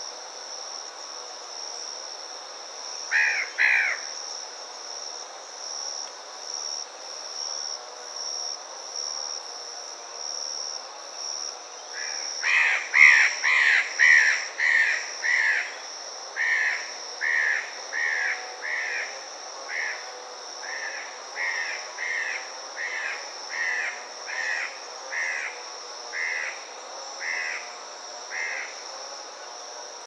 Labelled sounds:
Small Crow (Corvus samarensis)